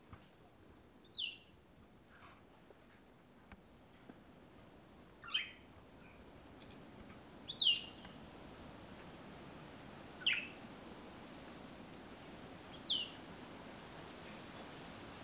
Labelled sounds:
Pearly-eyed Thrasher (Margarops fuscatus)
- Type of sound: song
- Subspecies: fuscatus
- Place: Saba, Netherlands
- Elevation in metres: 380
- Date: 2013-02-28 08:27
- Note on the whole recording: Mid-upper portions of All Too Far. Tall/ enclosed canopy, medium/dense understory, drier. Other PETH in background. Two BANA observed chasing. Moved during recording to get closer to bird